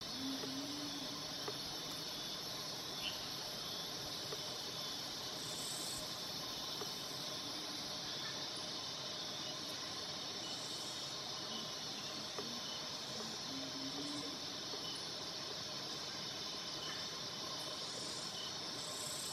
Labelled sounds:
Nocturnal Curassow (Nothocrax urumutum)
- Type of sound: song
- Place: Reserva Natural La Isla Escondida, Orito, Putumayo, Colombia
- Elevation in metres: 850
- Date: 2017-06-25 23:00